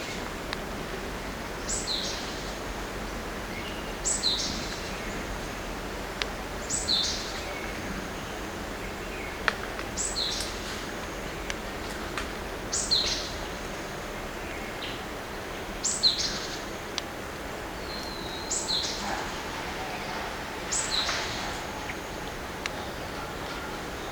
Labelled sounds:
Cinereous Tit (Parus cinereus)
- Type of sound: call